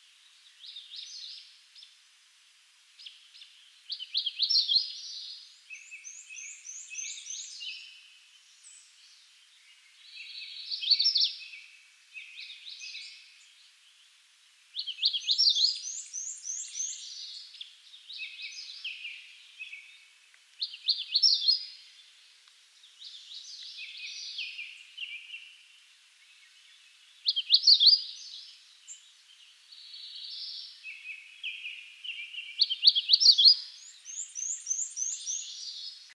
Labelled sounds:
Magnolia Warbler (Setophaga magnolia)
- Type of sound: song